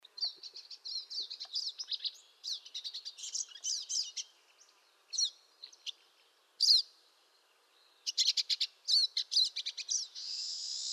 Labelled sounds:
Pine Siskin (Spinus pinus)
- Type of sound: call, song
- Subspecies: pinus
- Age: adult
- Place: Diamondfield Jack Campground, South Hills, Sawtooth National Forest, Cassia County, Idaho, United States
- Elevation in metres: 2100
- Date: 2018-06-13 08:13
- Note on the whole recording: singing from 15 m up on an inside perch in a pine